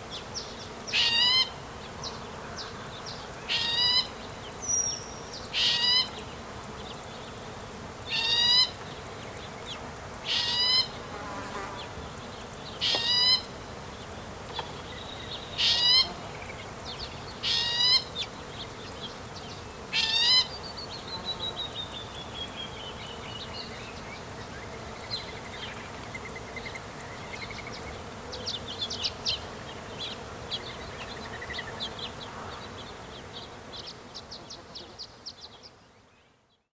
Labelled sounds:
Loggerhead Shrike (Lanius ludovicianus)
- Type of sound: call